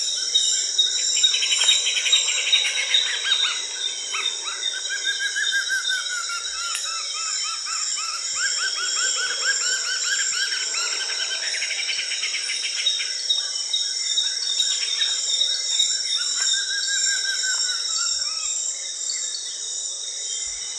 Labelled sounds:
Amazonian Barred Woodcreeper (Dendrocolaptes certhia)
- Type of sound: call
- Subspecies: radiolatus
- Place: Uarini, State of Amazonas, Brazil
- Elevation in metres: 40
- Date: 2018-04-04 18:00